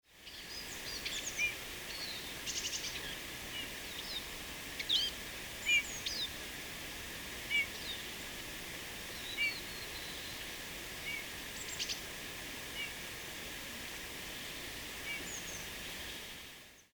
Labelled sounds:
Eurasian Bullfinch (Pyrrhula pyrrhula)
- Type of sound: call
- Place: Kallerö, Östhammar, Uppland, Sweden
- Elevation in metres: 10
- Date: 2015-10-11 12:34